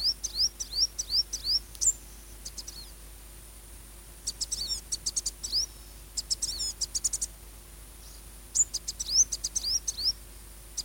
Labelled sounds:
Purple-rumped Sunbird (Leptocoma zeylonica)